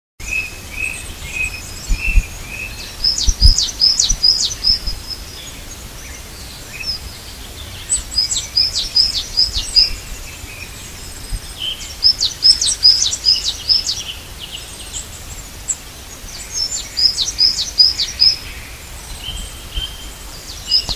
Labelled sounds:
Coal Tit (Periparus ater)
- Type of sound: song
- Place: Borovata gora, Strelcha, Pazardzhik Province, Bulgaria
- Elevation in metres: 480
- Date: 2015-03-02 16:13